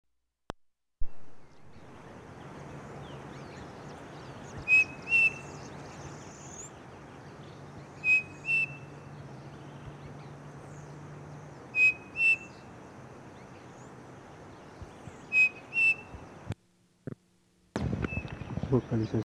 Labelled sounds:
Striped Cuckoo (Tapera naevia)
- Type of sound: song
- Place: Tibacuy, vereda Siberia, Cundinamarca, Colombia
- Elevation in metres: 1120
- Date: 2007-03-27 14:03